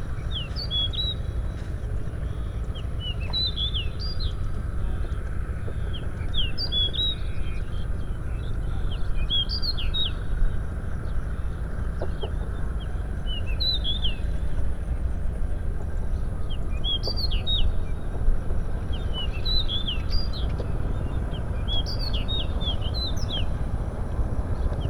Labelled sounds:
Pied Bush Chat (Saxicola caprata)
- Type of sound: song